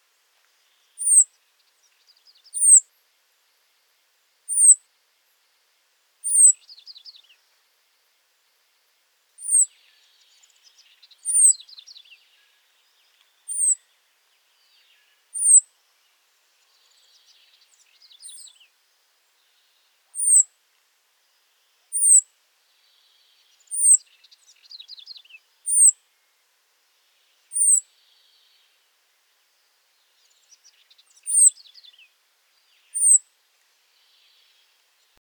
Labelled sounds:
Great Inca Finch (Incaspiza pulchra)
- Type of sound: call